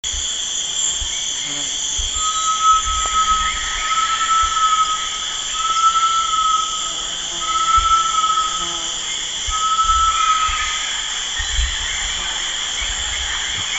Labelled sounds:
Great Tinamou (Tinamus major)
- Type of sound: song
- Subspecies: olivascens
- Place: Bagre, State of Pará, Brazil
- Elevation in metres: 20
- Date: 2015-06-29 18:30
- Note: terra firme/flooded forest. Recording filtered